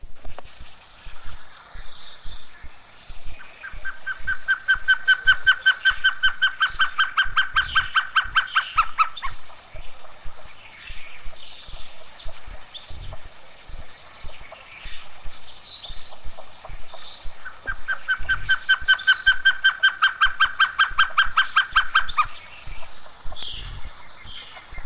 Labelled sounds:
Guianan Trogon (Trogon violaceus)
- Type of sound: song
- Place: Caura - Las Trincheras, Venezuela
- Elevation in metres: 150